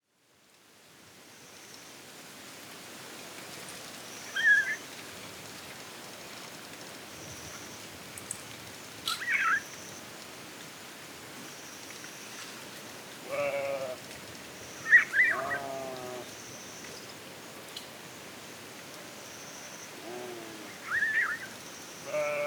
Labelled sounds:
Eurasian Golden Oriole (Oriolus oriolus)
- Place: Ribeira do Almagem Zona Norte, Tavira, Faro, Portugal
- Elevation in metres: 10
- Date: 2021-07-26 19:32
- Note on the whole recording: Could be "Oriolus oriolus"? Recorder: Zoom H1n Windscreen: Zoom WSU-1 Editing: Audacity (High-pass filter 250Hz/6dB, sound normalized to -3dB)